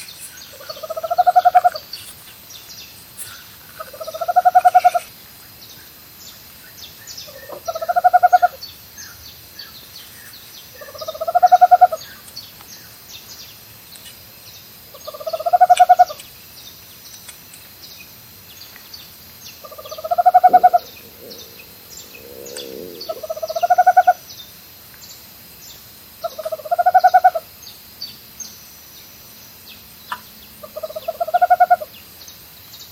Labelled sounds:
Tropical Screech Owl (Megascops choliba)
- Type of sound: song
- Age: adult
- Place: Aparecida de Goiânia, Viveiro Madeira Real, Goiás, Brazil
- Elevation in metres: 750
- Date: 2022-03-05 5:51